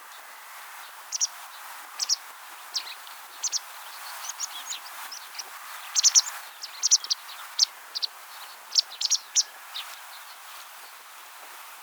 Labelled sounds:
White Wagtail (Motacilla alba)
- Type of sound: call
- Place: Gemeinde Koblach (near Koblach), Feldkirch, Vorarlberg, Austria
- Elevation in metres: 420
- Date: 2021-03-20 09:15
- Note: from recording "Misthaufen - eisiger und windiger Morgen"